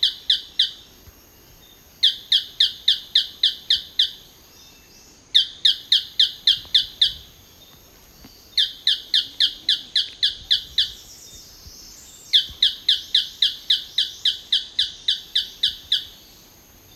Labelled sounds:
Western Woodhaunter (Automolus virgatus)
- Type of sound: song